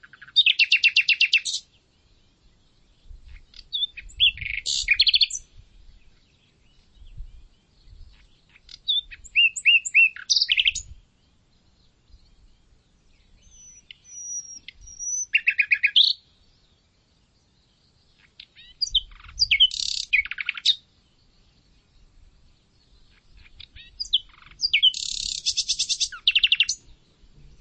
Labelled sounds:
Common Nightingale (Luscinia megarhynchos)
- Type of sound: song